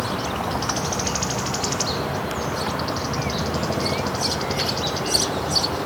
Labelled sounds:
Bronzed Cowbird (Molothrus aeneus)
- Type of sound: call
- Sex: female
- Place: Universidad Michoacana university campus, Morelia, Mexico
- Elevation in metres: 1900
- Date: 2012-06-29 13:30
- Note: Noise filtered. Urban park. Three more females joined the female from recording XC171012